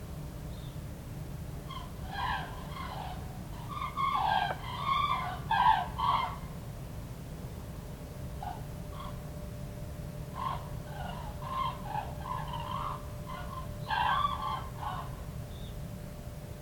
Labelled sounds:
Common Crane (Grus grus)
- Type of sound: flight call, nocturnal flight call
- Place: Châlons-en-Champagne, Marne, Grand Est, France
- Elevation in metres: 90
- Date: 2018-11-15 00:30